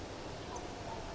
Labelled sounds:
Song Thrush (Turdus philomelos)
- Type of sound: nocturnal flight call
- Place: Ussac, Corrèze, Nouvelle-Aquitaine, France
- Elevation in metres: 170
- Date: 2020-11-12 03:30
- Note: Turdus philomelos ? The call goes in low frequencies, around 6k that's why i'm not sure... Night recording